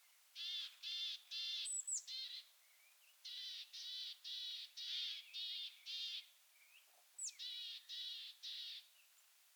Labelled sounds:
Willow Tit (Poecile montanus)
- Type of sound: alarm call
- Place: Lutowiska, Bieszczady County, Podkarpackie Voivodeship, Poland
- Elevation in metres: 750
- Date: 2020-03-18 09:45